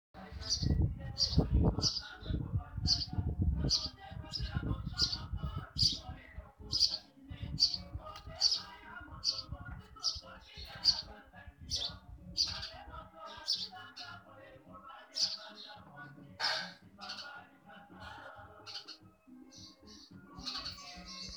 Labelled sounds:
House Sparrow (Passer domesticus)
- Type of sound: begging call, call
- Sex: male
- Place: tawi conservancy, amboseli, Kenya
- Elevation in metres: 1200
- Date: 2017-05-19
- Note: chicks calling in the nest and an aldult female was seen carrying food near nest